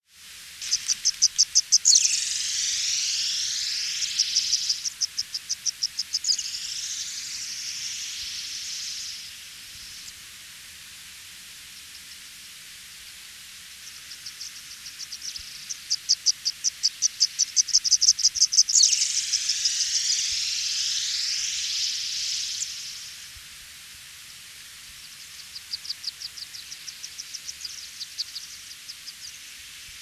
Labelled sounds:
Peruvian Pipit (Anthus peruvianus)
- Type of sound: song
- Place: Lomas de Lachay, Lima, Peru
- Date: 2008-07-23 09:00
- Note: ID certainty 100%. (Archiv. tape 531 side A track 47 seq. A)